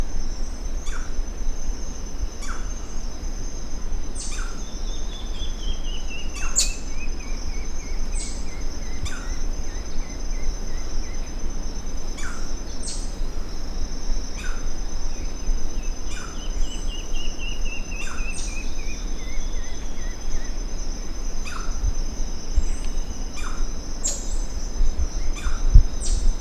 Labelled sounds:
Stresemann's Bristlefront (Merulaxis stresemanni)
- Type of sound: call
- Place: Macarani, Bahia, Brazil
- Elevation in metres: 320
- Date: 2016-09-17 17:00